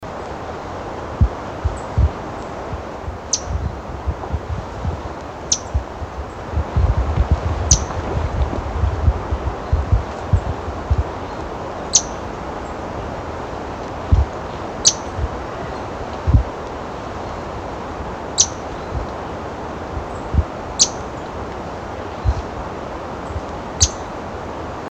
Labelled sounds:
Unadorned Flycatcher (Myiophobus inornatus)
- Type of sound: song
- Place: Rocotal, Manu Road, Cusco, Peru
- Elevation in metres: 2025
- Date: 2005-07-27 11:14